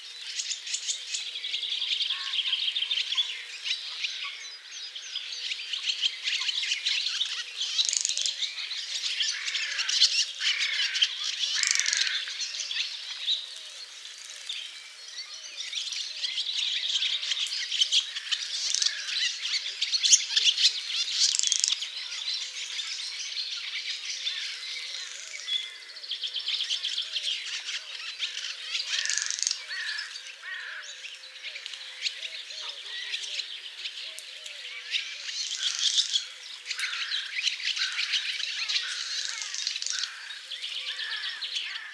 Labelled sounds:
Barn Swallow (Hirundo rustica)